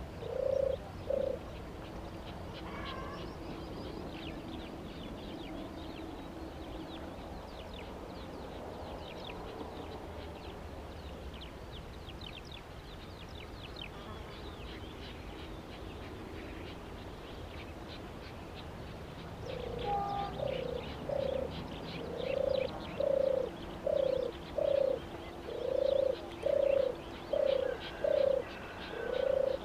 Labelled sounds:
European Turtle Dove (Streptopelia turtur)
- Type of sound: song